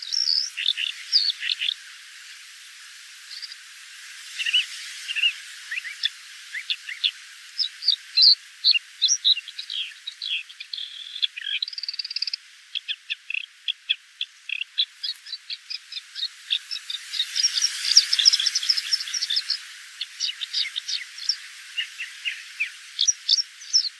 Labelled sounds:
Paddyfield Warbler (Acrocephalus agricola)
- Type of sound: song